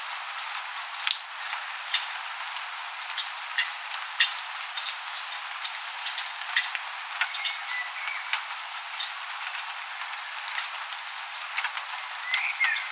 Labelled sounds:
Common Blackbird (Turdus merula)
- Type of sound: song